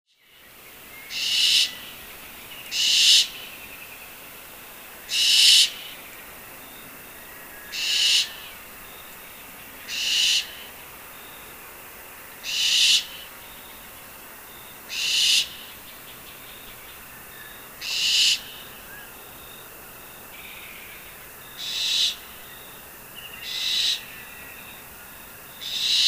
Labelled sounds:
Great Horned Owl (Bubo virginianus)
- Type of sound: call
- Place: Bird and Butterfly Garden, Tijuana River Valley Regional Park, San Diego Co, California, United States
- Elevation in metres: 10
- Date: 2019-07-09 05:00